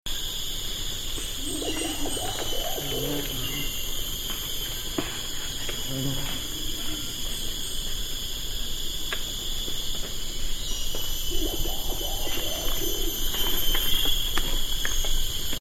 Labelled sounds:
Green Imperial Pigeon (Ducula aenea)
- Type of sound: song
- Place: Linggi, Simeulue, Indonesia
- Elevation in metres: 60
- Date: 2001-11-19